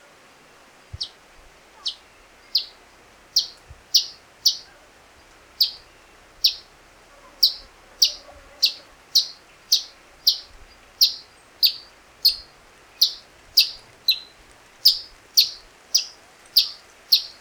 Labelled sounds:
Eastern Bonelli's Warbler (Phylloscopus orientalis)
- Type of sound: call
- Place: Hœdic, Morbihan, Bretagne, France
- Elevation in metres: 0
- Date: 2020-08-16 16:00